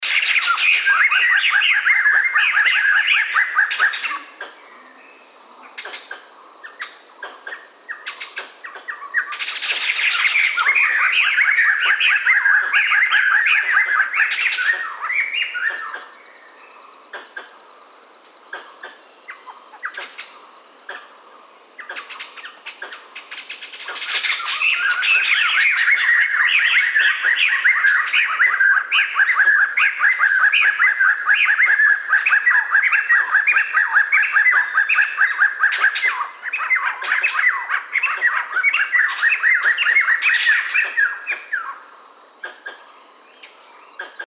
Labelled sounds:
Black-hooded Laughingthrush (Garrulax milleti)
- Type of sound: call
- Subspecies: milleti
- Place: east of Ho Tuyen Lam Lake, Dalat Plateau, Lam Ha District, Lâm Đồng, Vietnam
- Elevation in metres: 1500
- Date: 2014-03-04 14:26
- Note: Calls from a small feeding flock, probably about 5-6 birds